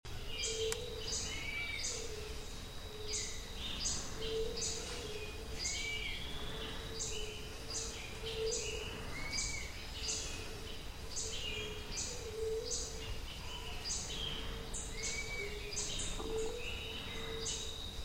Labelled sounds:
Lined Quail-Dove (Zentrygon linearis)
- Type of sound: song
- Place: El Dorado Lodge, Santa Marta, Magdalena, Colombia
- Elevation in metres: 1900
- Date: 2016-04-03 15:30